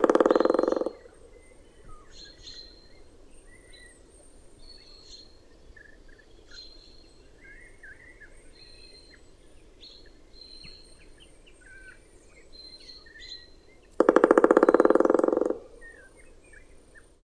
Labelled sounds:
White-backed Woodpecker (Dendrocopos leucotos)
- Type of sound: drumming